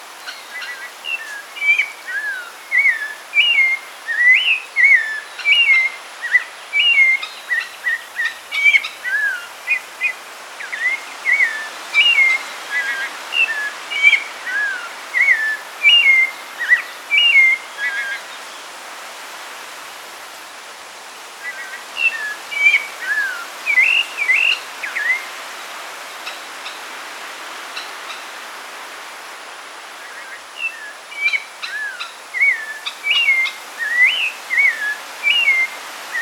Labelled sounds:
Clay-colored Thrush (Turdus grayi)
- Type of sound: call, song
- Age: adult
- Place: Alamo, Hidalgo County, Texas, United States
- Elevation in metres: 30
- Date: 2022-07-07 18:03